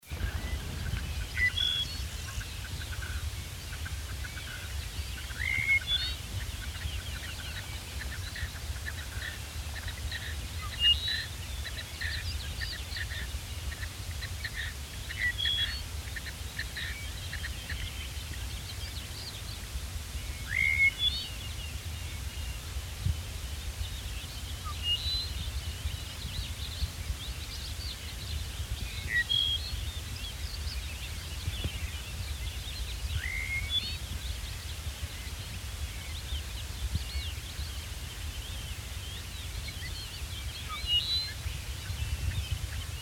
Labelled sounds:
Dupont's Lark (Chersophilus duponti)
- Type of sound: song
- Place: 2.8 km E of Ermita de San Frutos, Hoces del Duratón, Castilla y León, Spain
- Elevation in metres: 1034
- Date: 2014-04-08 07:05
- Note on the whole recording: Dry open plateau with rocks and low herbs